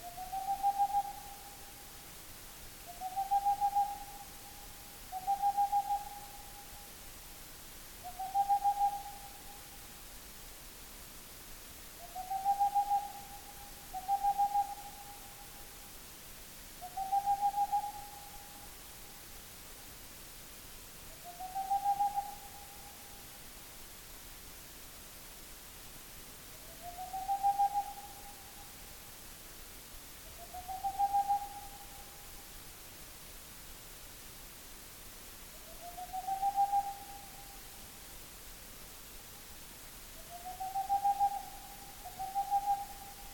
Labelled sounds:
Boreal Owl (Aegolius funereus)
- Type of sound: song